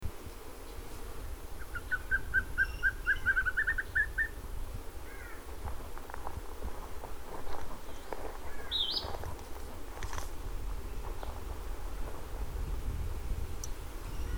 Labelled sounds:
Wing-barred Piprites (Piprites chloris)
- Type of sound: song
- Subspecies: chloris
- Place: Forestal Belga (Cruce Caballero), San Pedro, Misiones, Argentina
- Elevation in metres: 420
- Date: 2019-10-11 10:00